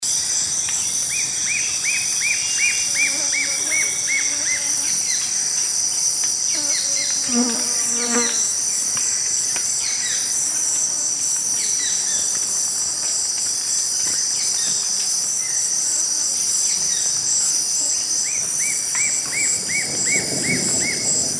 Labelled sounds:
White-flanked Antwren (Myrmotherula axillaris)
- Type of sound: song
- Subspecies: melaena
- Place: Orellana: Añangu, s-bank Río Napo, Ecuador
- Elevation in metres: 220
- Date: 1996-01-30